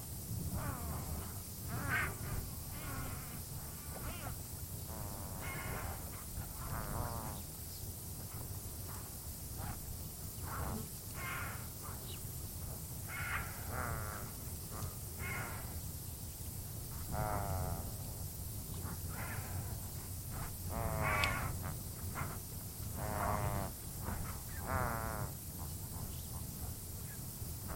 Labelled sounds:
Lesser Flamingo (Phoeniconaias minor)
- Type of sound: call